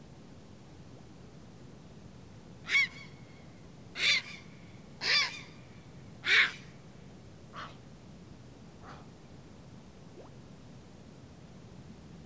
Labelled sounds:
Grey Heron (Ardea cinerea)
- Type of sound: nocturnal flight call
- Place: Ballyvoge, Cork, County Cork, Ireland
- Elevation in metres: 50
- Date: 2022-06-22 02:00